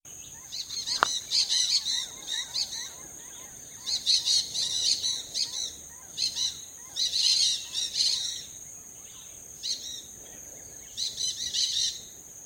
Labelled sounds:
Dusky-headed Parakeet (Aratinga weddellii)
- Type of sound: call
- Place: Rosário Oeste, Mato Grosso, Brazil
- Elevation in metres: 200
- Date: 2013-11-27 10:00